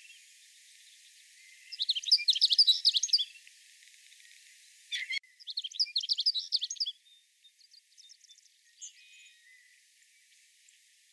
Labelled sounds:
Bell's Sparrow (Artemisiospiza belli)